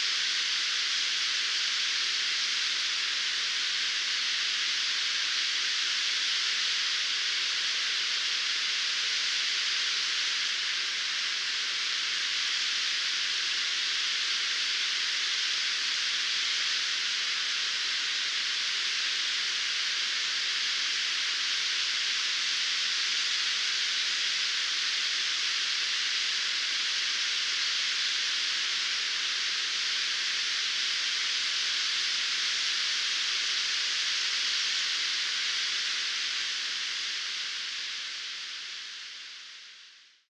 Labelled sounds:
Brambling (Fringilla montifringilla)
- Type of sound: call